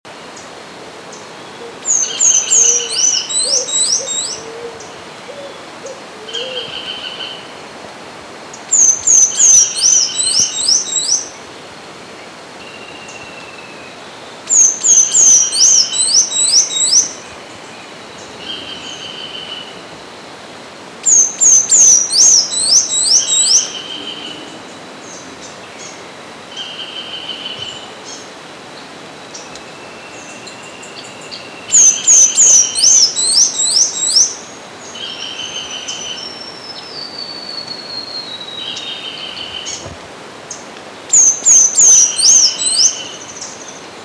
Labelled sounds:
Chestnut-headed Tanager (Thlypopsis pyrrhocoma)
- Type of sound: song
- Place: Parque Estadual Mata dos Godoy, Londrina, Parana, Brazil
- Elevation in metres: 493
- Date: 2008-08-18 07:20
- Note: song from one female